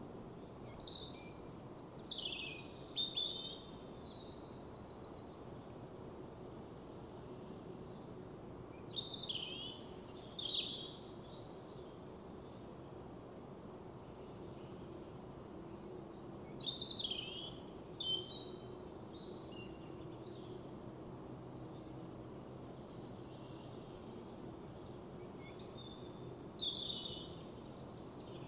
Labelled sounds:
European Robin (Erithacus rubecula)
- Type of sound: song